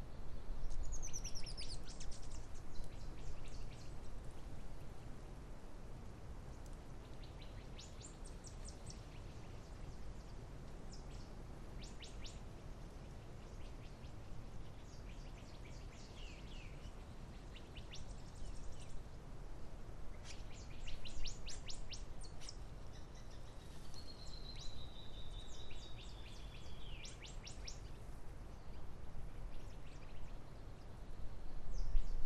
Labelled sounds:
Tit-like Dacnis (Xenodacnis parina)
- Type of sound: call